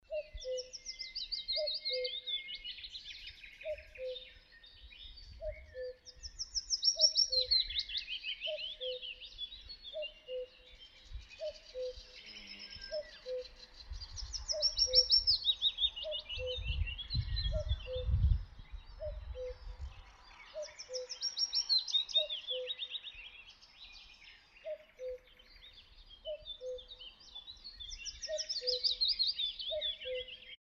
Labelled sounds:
Willow Warbler (Phylloscopus trochilus)
- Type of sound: song
- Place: Gmina Pszczyna (near Wisła Wielka), pszczyński, śląskie, Poland
- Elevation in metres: 260
- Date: 2018-05-07 08:00
- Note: Is it Sylvia atricapilla? In the backgroud you can hear Cuculus canorus, Oriolus oriolus. Habitat: Shallow lake covered with reeds